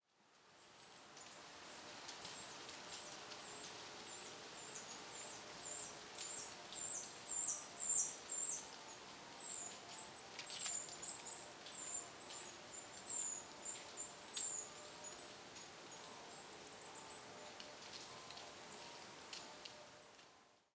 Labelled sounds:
Eurasian Treecreeper (Certhia familiaris)
- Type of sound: call, flight call, high pitched contact call
- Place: Bludesch (near Schnifis), Feldkirch District, Vorarlberg, Austria
- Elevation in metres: 650
- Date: 2021-11-28 10:00
- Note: mixed species flock in mixed coniferous-deciduous forest, focus on Treecreeper